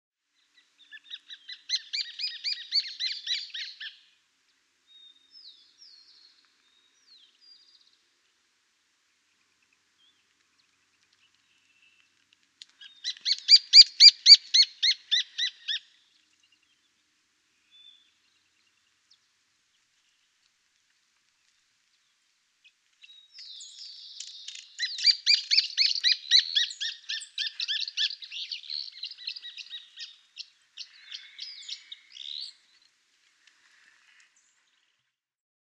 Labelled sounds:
Streak-fronted Thornbird (Phacellodomus striaticeps)
- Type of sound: song
- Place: Cuesta de Obispo road, Salta, Argentina
- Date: 2013-10-15 08:00